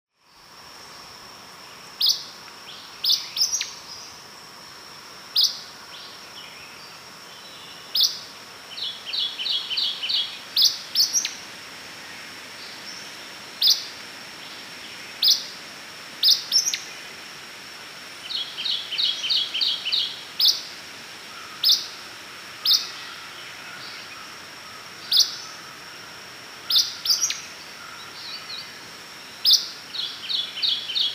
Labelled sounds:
Acadian Flycatcher (Empidonax virescens)
- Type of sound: dawn song
- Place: Pomona Natural Bridge, Shawnee NF, Pomona, Jackson County, Illinois, United States
- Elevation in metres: 200
- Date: 2015-06-08 07:31
- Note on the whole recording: I presume this is a dawn song